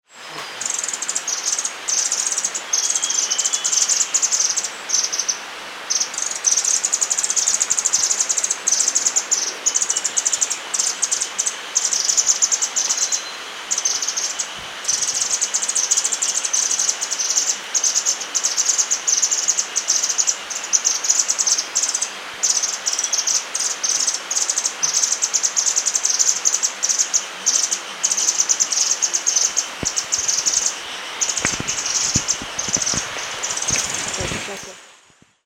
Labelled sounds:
Yellow-throated Fulvetta (Schoeniparus cinereus)
- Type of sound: song
- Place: Baihualing, Gaoligong Shan, Yunnan, China
- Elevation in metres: 2050
- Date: 2008-05-23 09:05
- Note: Chatter calls from at least two individuals